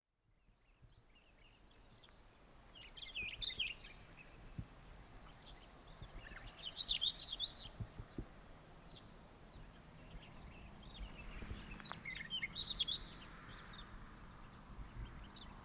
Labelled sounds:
Hume's Wheatear (Oenanthe albonigra)
- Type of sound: song
- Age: adult
- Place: Wadi near Masafi, Ras al Khaimah, United Arab Emirates
- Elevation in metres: 550
- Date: 2021-11-26 07:30
- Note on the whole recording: Singing strongly in early morning from top of acacia, one of several in area. Same bird as featured in XC695051